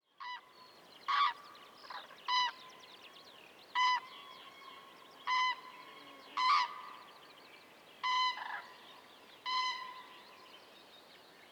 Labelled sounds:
Common Crane (Grus grus)
- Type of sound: flight call
- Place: Kirikuküla, Tõrva Rural Municipality, Valga maakond, Estonia
- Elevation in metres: 90
- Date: 2023-05-23 06:00